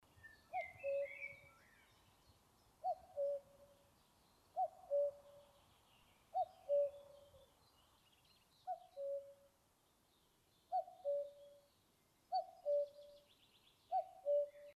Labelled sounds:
Common Cuckoo (Cuculus canorus)
- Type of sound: song
- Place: Beacon Hill, Northumberland, United Kingdom
- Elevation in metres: 138
- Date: 2012-05-27 13:00